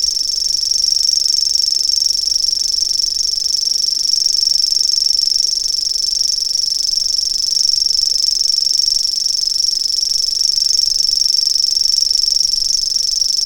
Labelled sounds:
Common Grasshopper Warbler (Locustella naevia)
- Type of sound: song